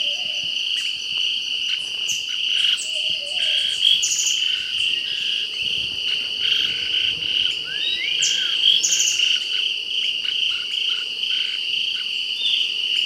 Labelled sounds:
Bronze-green Euphonia (Euphonia mesochrysa)
- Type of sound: call
- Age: adult
- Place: Plataforma, San Martin, Peru
- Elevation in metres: 1600
- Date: 2022-11-09 08:00